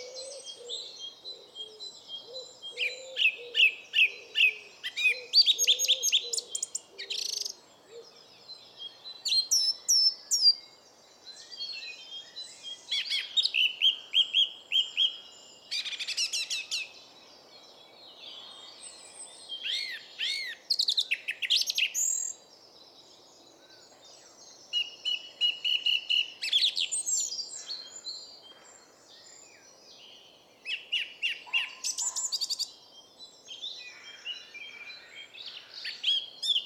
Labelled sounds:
Song Thrush (Turdus philomelos)
- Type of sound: song